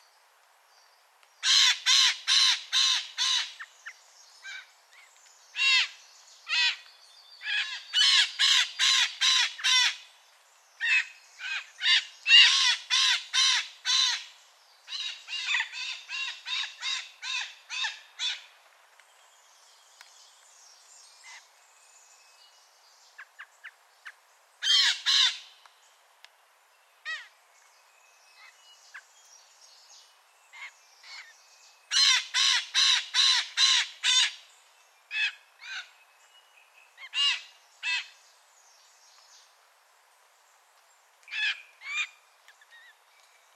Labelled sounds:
Golden-plumed Parakeet (Leptosittaca branickii)
- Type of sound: call
- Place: Zamora-Chinchipe: Tapichalaca reserve, Ecuador
- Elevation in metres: 2500
- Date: 2015-07-17 07:30